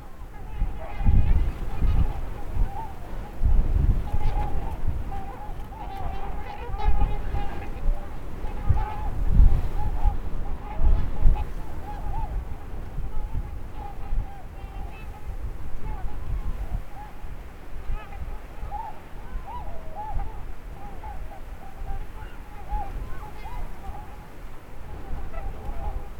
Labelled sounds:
Trumpeter Swan (Cygnus buccinator)
- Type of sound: call